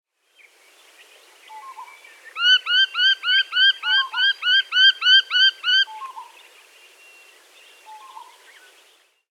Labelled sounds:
Yellow-throated Miner (Manorina flavigula)
- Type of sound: call
- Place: Mount Wood Homestead area, Sturt NP, New South Wales, Australia
- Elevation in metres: 130
- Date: 2020-08-28 07:00